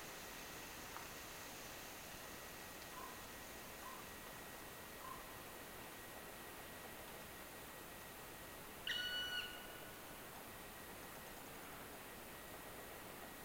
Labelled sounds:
Black Woodpecker (Dryocopus martius)
- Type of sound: call